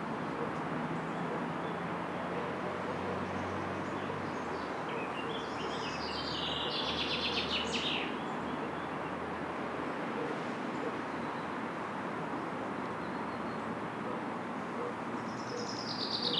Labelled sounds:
Common Chaffinch (Fringilla coelebs)
- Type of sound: song